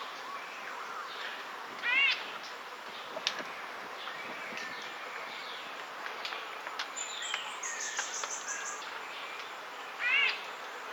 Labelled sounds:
Grey-eyed Bulbul (Iole propinqua)
- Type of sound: call